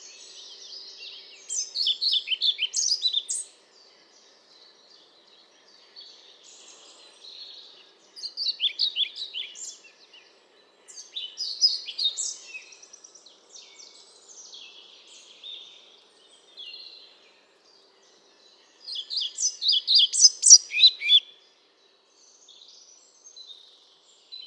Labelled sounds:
European Pied Flycatcher (Ficedula hypoleuca)
- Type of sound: song